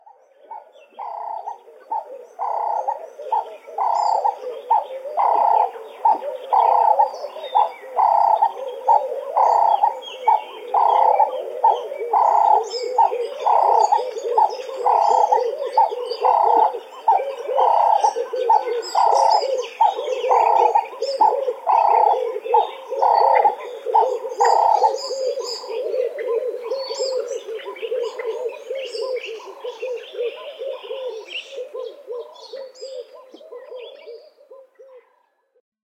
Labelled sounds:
Ring-necked Dove (Streptopelia capicola)
- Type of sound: call
- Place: City of Matlosana (near Klerksdorp), Southern DC, North West, South Africa
- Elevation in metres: 1400
- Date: 2021-07-25 07:00